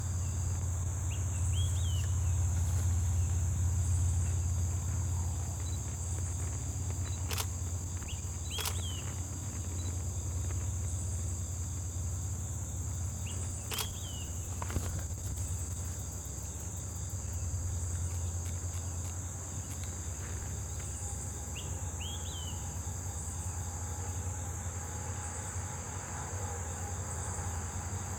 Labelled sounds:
Olive-sided Flycatcher (Contopus cooperi)
- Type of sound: song
- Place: Red River National Wildlife Refuge- Headquarters Unit, Bossier Parish, Louisiana, United States
- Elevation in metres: 50
- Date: 2015-08-22 07:42